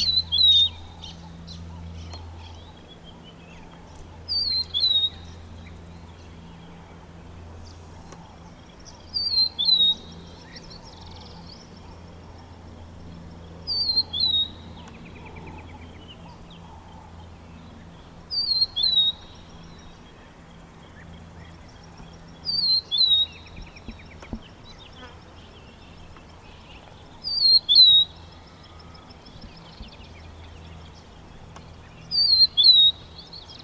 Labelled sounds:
Rufous-naped Lark (Mirafra africana)
- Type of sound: call